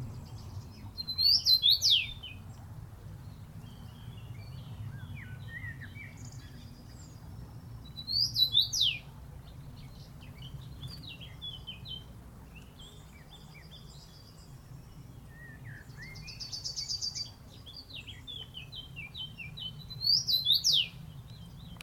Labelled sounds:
Common Rosefinch (Carpodacus erythrinus)
- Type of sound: song